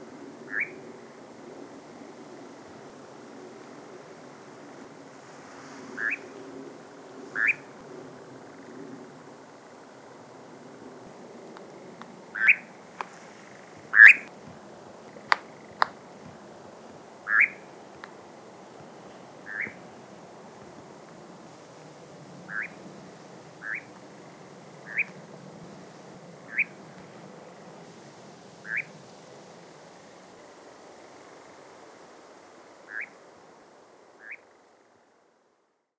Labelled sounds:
European Nightjar (Caprimulgus europaeus)